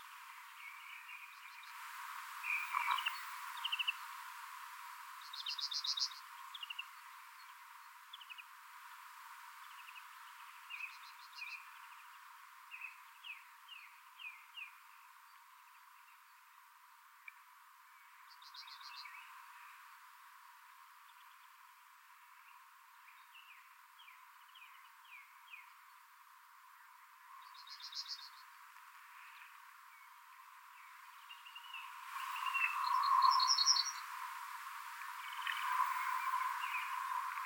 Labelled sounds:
Yellowhammer (Emberiza citrinella)